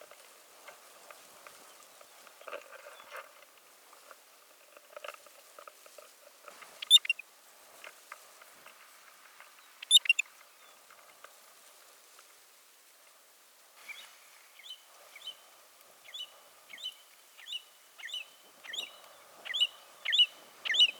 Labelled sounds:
American Golden Plover (Pluvialis dominica)
- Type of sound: call